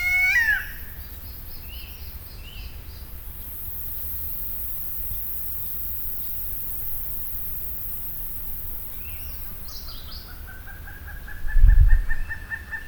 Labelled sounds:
Grey-headed Kite (Leptodon cayanensis)